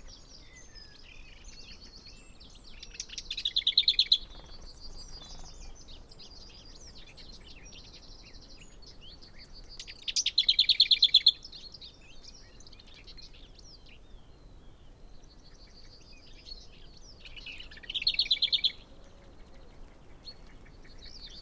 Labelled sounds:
Lesser Whitethroat (Curruca curruca)
- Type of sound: song